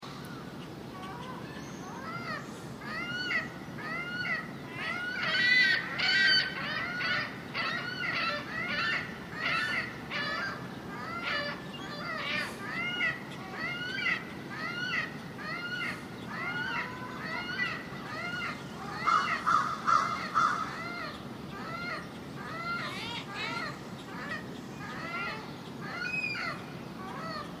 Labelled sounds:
Ring-billed Gull (Larus delawarensis)
- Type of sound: call
- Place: Jamestown, Chautauqua County, New York, United States
- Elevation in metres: 440
- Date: 2021-06-20 06:00
- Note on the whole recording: No filtering or noise reduction used. 2 Birds on a discarded Pizza in a strip mall Parking Lot